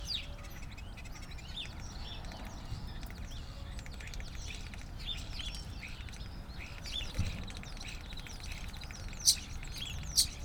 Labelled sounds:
Common Starling (Sturnus vulgaris)
- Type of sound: call, song
- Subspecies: vulgaris
- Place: Ryedale District (near Helperthorpe), North Yorkshire, England, United Kingdom
- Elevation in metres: 80
- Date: 2019-03-17 08:57
- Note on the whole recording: Starling call ... not filtered ... lavalier mics clipped to bag ... background noise ... taken from extended recording ... birds feeding